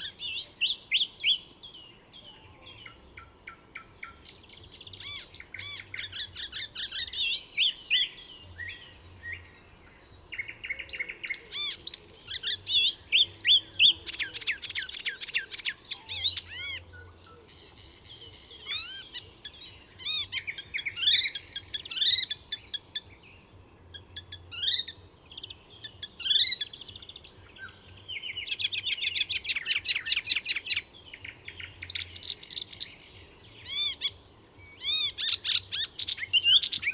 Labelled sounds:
Icterine Warbler (Hippolais icterina)
- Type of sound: song